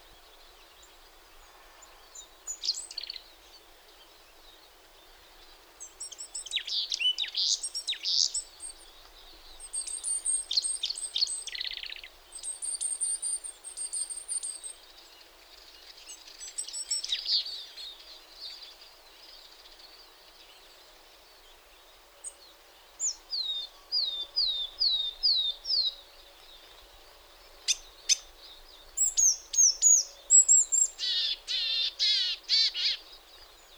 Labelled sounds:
Willow Tit (Poecile montanus)